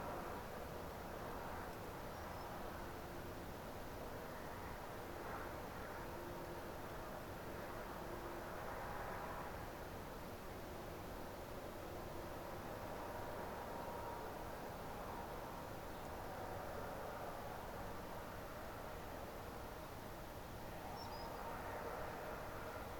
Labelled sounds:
Common Sandpiper (Actitis hypoleucos)
- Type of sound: nocturnal flight call
- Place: Clevedon, North Somerset, England, United Kingdom
- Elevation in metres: 10
- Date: 2020-08-19 01:20